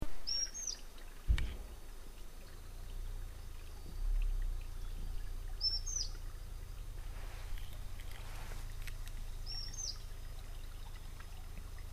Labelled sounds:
Taiwan Fulvetta (Fulvetta formosana)
- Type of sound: song
- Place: 內政部營建署玉山國家公園管理處塔塔加遊客中心解說亭, Nantou County, Taiwan
- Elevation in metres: 2600
- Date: 2020-06-20 06:00